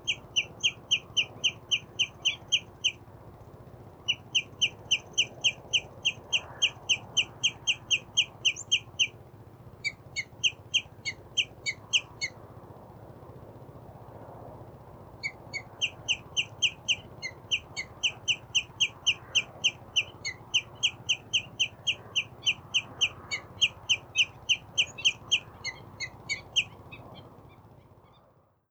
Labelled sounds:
Common Redshank (Tringa totanus)
- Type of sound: alarm call